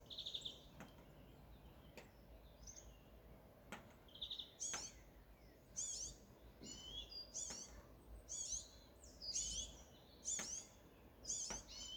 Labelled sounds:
European Greenfinch (Chloris chloris)
- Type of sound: song
- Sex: female
- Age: adult
- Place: San Giovanni in Fiore, Provincia di Cosenza, Calabria, Italy
- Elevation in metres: 1100
- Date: 2022-03-28 16:00